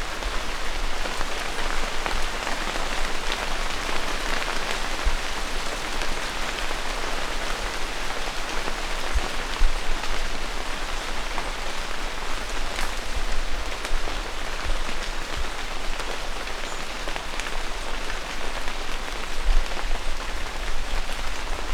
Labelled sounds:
Variegated Antpitta (Grallaria varia)
- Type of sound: song